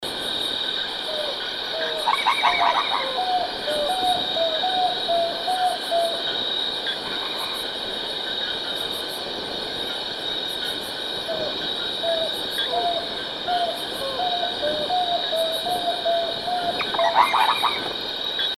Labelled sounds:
Guadalcanal Owl (Athene granti)
- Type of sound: song
- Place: Chupukama Ridge Guadalcanal 1320m, Solomon Islands
- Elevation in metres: 1320
- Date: 2015-09-16 19:50